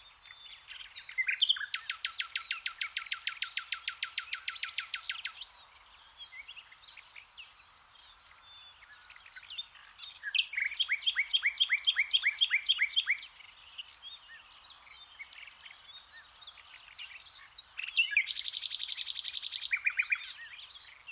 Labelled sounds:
Common Nightingale (Luscinia megarhynchos)
- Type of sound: song